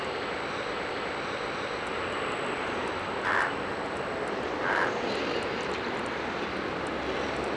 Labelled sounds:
Razorbill (Alca torda)
- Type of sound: call
- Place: Passeig del Carme-Rbla.Pirelli (near Vilanova i la Geltrú), Barcelona, Catalunya, Spain
- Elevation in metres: 0
- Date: 2022-11-28 15:49